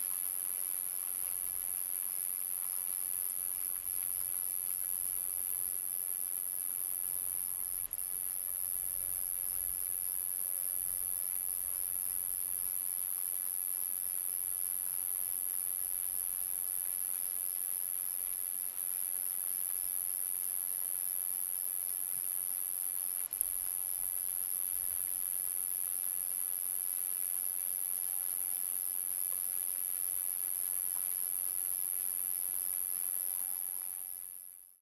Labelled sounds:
Large Conehead (Ruspolia nitidula)